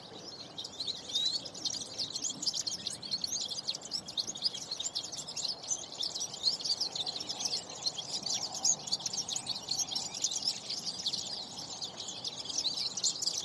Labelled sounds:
Cape Canary (Serinus canicollis)
- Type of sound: call
- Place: Grahamstown, Western District, Eastern Cape, South Africa
- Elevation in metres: 500
- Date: 2018-07-30 08:30
- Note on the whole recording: A flock of these canaries singing from bushes on the roadside on a warm day in winter